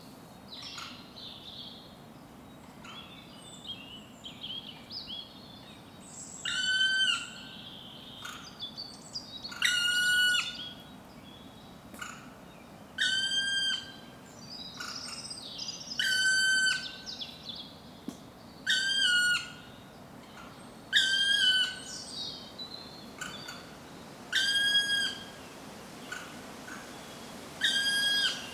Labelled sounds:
Black Woodpecker (Dryocopus martius)
- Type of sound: call, flight call
- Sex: male, uncertain
- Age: adult
- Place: Saint-Pierre-de-Maillé, Vienne, Nouvelle-Aquitaine, France
- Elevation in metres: 140
- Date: 2020-05-15 11:00
- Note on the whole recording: A male (seen) and probably a female